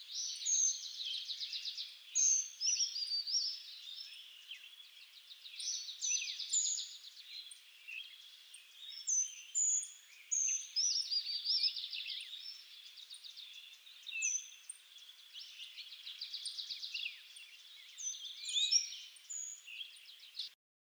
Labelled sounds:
Brown Creeper (Certhia americana)
- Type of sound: song